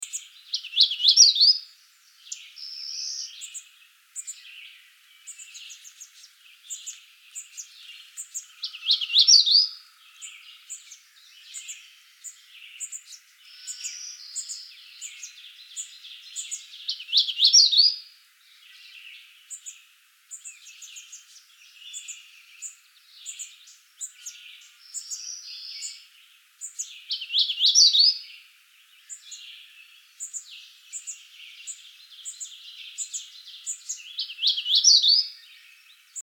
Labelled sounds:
Magnolia Warbler (Setophaga magnolia)
- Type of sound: song
- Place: Stony River Road, Lake Co., Minnesota, United States
- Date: 2007-06-11 06:15